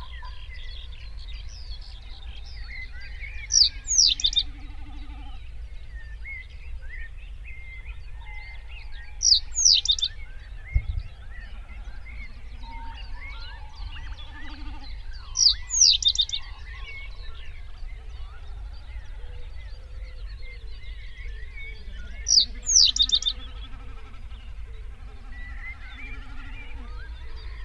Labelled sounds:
Common Reed Bunting (Emberiza schoeniclus)
- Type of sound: song